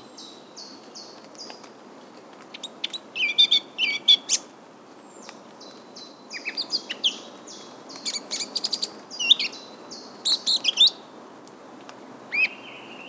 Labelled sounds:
Eurasian Blackcap (Sylvia atricapilla)
- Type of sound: song